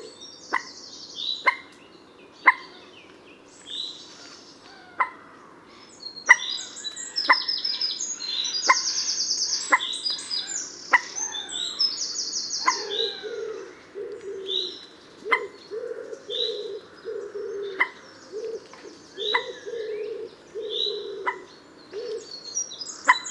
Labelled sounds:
Common Moorhen (Gallinula chloropus)
- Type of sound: call